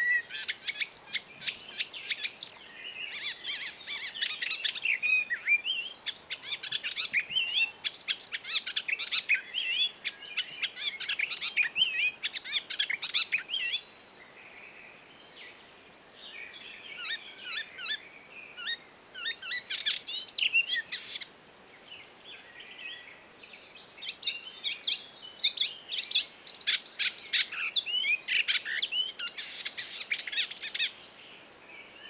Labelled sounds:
Icterine Warbler (Hippolais icterina)
- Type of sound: song